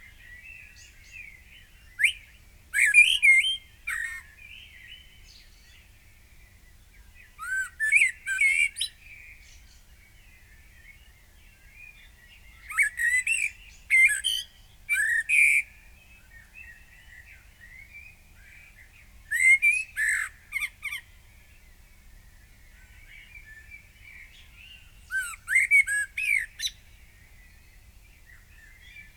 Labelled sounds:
Common Blackbird (Turdus merula)
- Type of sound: song